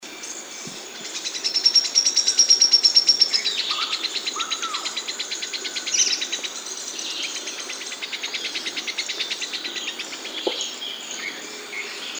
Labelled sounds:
Buff-fronted Foliage-gleaner (Dendroma rufa)
- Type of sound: song
- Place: Serra do Mar State Park. Santa Virgínia, Brazil
- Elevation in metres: 900
- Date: 1998-12-31 06:40